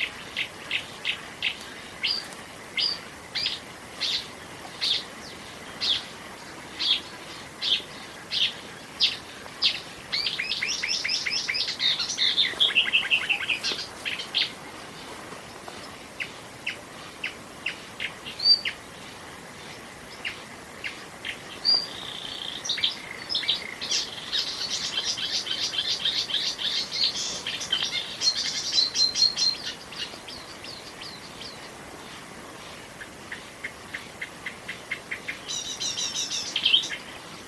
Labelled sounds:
Marsh Warbler (Acrocephalus palustris)
- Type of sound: song